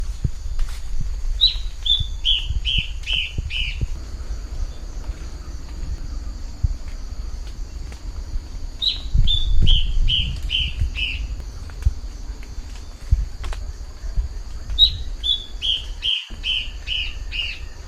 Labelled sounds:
Yellow-browed Antbird (Hypocnemis hypoxantha)
- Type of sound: song
- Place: Allpahuayo-Mishana Reserve, Loreto, Peru
- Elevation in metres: 100
- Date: 2006-10-07 07:00
- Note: Bird seen at close range, intervals shortened